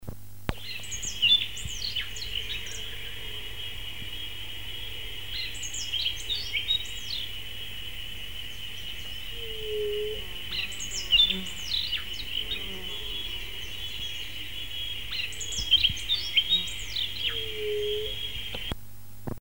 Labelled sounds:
Orange-billed Nightingale-Thrush (Catharus aurantiirostris)
- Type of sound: song
- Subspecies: aurantiirostris
- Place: Reserva Los Besotes_Vereda Los Besotes (Cerro Los Besotes), municipio Valledupar, Cesar, Colombia
- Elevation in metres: 470
- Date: 2001-05-24 07:00